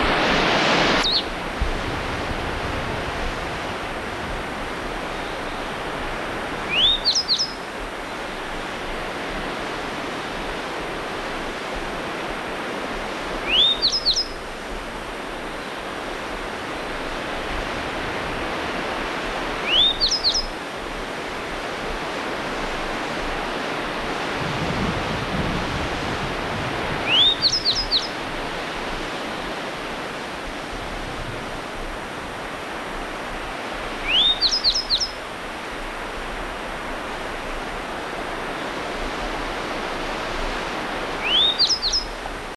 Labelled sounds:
Grey Bunting (Emberiza variabilis)
- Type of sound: song